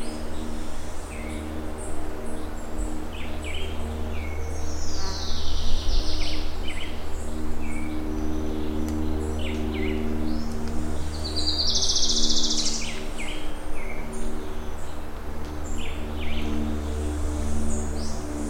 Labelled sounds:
Adelaide's Warbler (Setophaga adelaidae)
- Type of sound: song